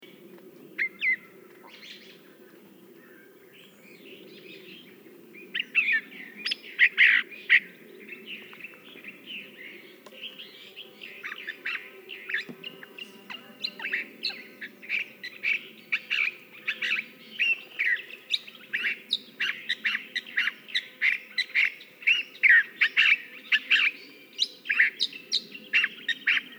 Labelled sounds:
California Thrasher (Toxostoma redivivum)
- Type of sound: song
- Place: Rattlesnake Rd, El Dorado County, California, United States
- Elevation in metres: 340
- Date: 2024-02-16 7:43
- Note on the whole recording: Same Individual as in previous (0737) recording